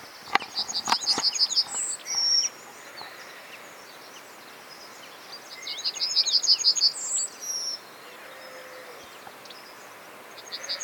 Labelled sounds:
Yellowhammer (Emberiza citrinella)